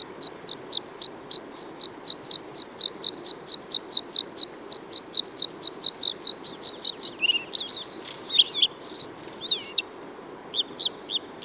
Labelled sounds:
Bluethroat (Luscinia svecica)
- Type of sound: song